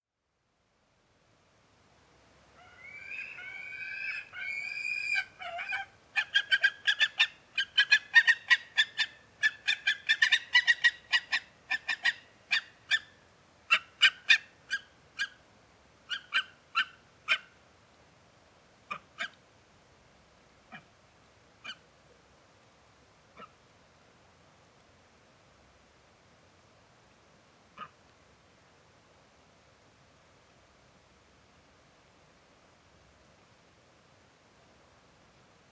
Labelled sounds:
Gyrfalcon (Falco rusticolus)
- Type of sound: call
- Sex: female, male
- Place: Lycksele Municipality, Västerbottens län, Sweden
- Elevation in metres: 220
- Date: 2022-03-14 15:00
- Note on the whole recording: Excerpt from an unattended recording with microphones deployed at a snowmobile trail passing close the breeding site. Male and female seen briefly after the session. Locality pinned at the regional administrative center to protect actual site